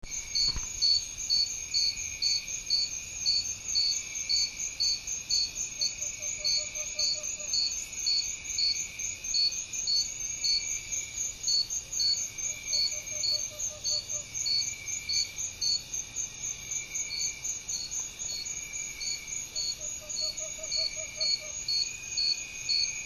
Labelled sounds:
Whiskered Screech Owl (Megascops trichopsis)
- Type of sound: call
- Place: El Ocotal, Yuscarán, El Paraiso, Honduras
- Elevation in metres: 1100
- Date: 2014-05-18 18:46